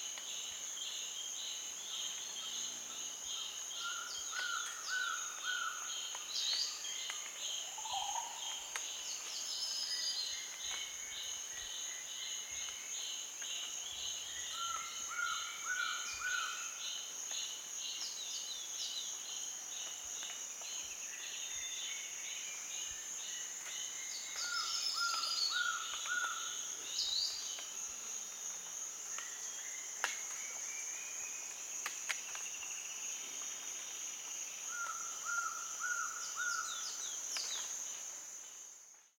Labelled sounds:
Grey Elaenia (Myiopagis caniceps)
- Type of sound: song